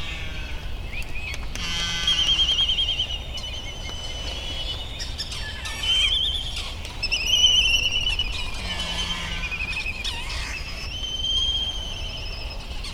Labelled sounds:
Laysan Albatross (Phoebastria immutabilis)